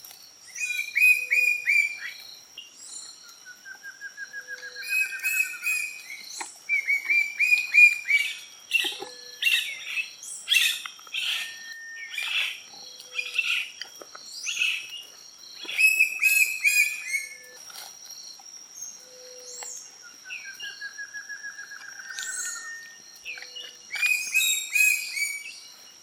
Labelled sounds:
Cream-colored Woodpecker (Celeus flavus)
- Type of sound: call, song
- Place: Porto Franco, Maranhão Ecopousada Brasil, Brazil
- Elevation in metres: 280
- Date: 2022-12-07 7:58